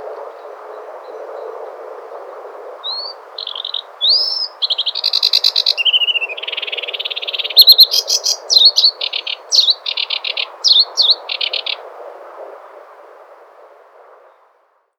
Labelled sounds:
Sedge Warbler (Acrocephalus schoenobaenus)
- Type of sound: song